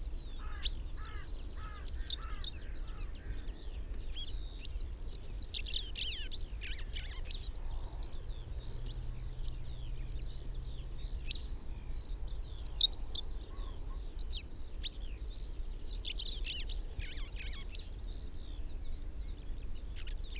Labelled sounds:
Western Yellow Wagtail (Motacilla flava)